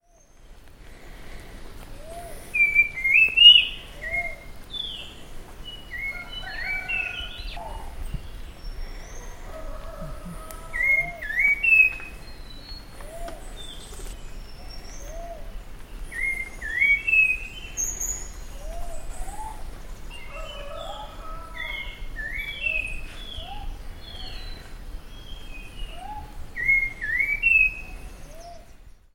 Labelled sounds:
Sulawesi Babbler (Pellorneum celebense)
- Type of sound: song
- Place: Gunung Mahawu, Minahasa, North Sulawesi, Indonesia
- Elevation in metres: 1300
- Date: 2014-09-10 08:00